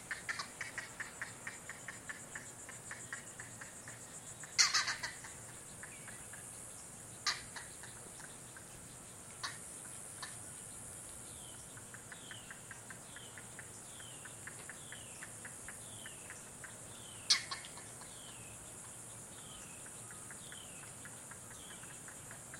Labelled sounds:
Green Heron (Butorides virescens)